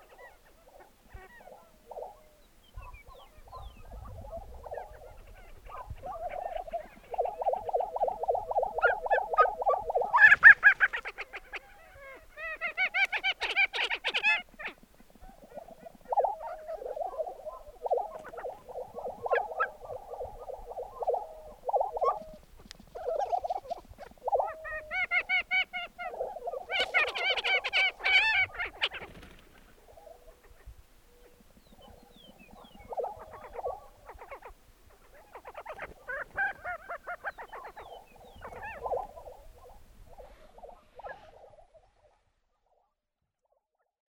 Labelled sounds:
Lesser Prairie Chicken (Tympanuchus pallidicinctus)
- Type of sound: male lekking sounds